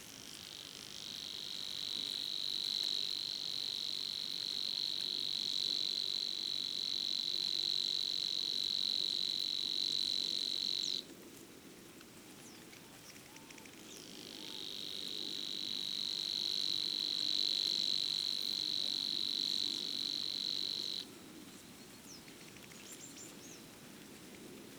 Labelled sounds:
Savi's Warbler (Locustella luscinioides)
- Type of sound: song